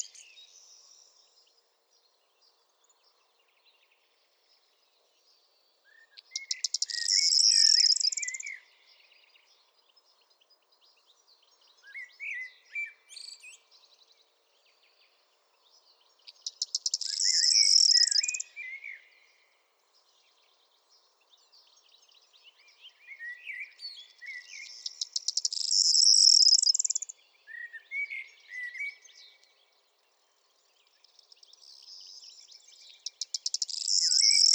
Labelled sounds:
Corn Bunting (Emberiza calandra)
- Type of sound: song